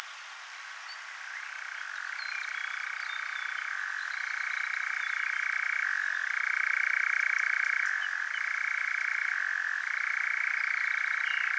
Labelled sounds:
European Nightjar (Caprimulgus europaeus)
- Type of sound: song
- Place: Nationalparkzentrum Wattenmeer (near Cuxhaven), Niedersachsen, Germany
- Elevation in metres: 10
- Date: 2023-06-15 03:30